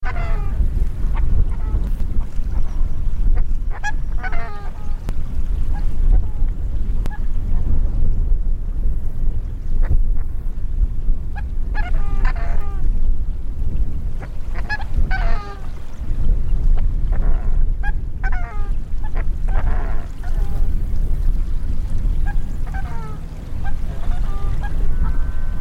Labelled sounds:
Coscoroba Swan (Coscoroba coscoroba)
- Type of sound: call
- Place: Trilha do Talha-Mar, PARNA Lagoa do Peixe, Tavares, Rio Grande do Sul, Brazil
- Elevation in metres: 0
- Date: 2014-01-24 10:00
- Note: A group of 49 individuals